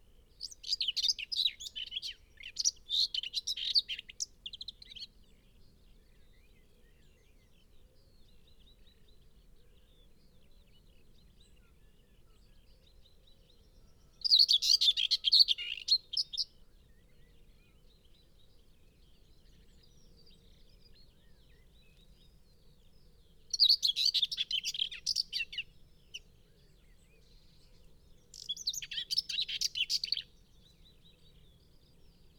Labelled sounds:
Common Whitethroat (Curruca communis)
- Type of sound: song